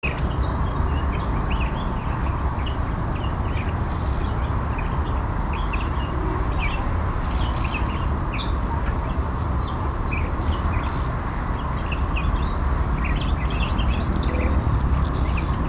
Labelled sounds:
Tickell's Blue Flycatcher (Cyornis tickelliae)
- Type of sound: call
- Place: Bardez (near Calangute), North Goa, Goa, India
- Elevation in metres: 10
- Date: 2013-12-16 10:30